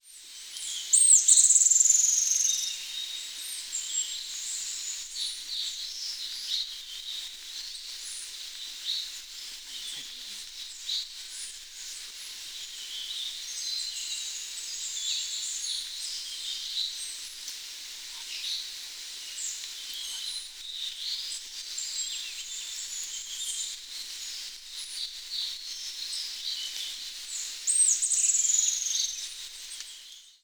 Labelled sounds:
Ashy-headed Tyrannulet (Phyllomyias cinereiceps)
- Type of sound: song
- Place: Napo: 'Cabañas San Isidro', 1-2 km SW Cosanga, Ecuador
- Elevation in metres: 2100
- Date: 2024-03-10 06:57